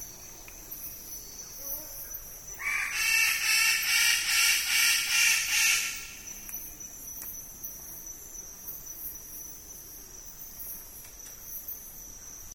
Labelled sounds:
Standardwing (Semioptera wallacii)
- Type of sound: song